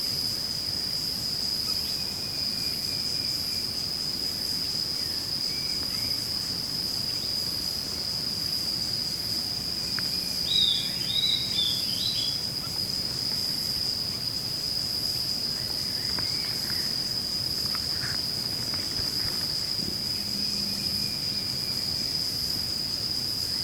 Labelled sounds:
Southern Antpipit (Corythopis delalandi)
- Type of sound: song